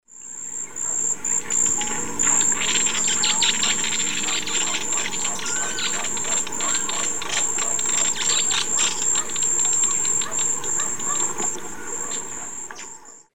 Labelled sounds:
Green Kingfisher (Chloroceryle americana)
- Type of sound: song, calls
- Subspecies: cabanisii
- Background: Limpkin (Aramus guarauna)
- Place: Manabí: La Segua marsh (Chone lakes), Ecuador
- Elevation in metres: 20